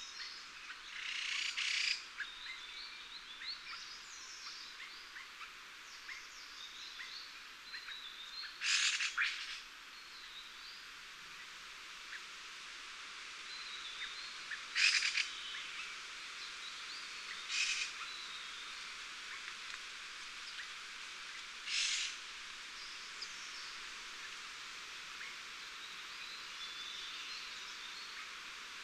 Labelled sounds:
Coral-billed Scimitar Babbler (Pomatorhinus ferruginosus)